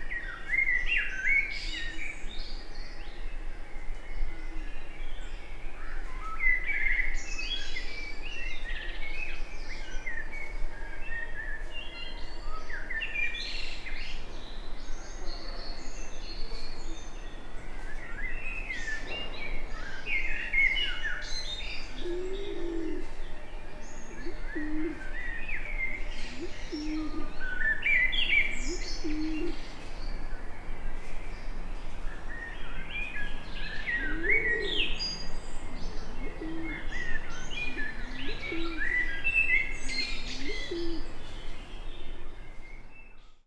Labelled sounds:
Laurel Pigeon (Columba junoniae)
- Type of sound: song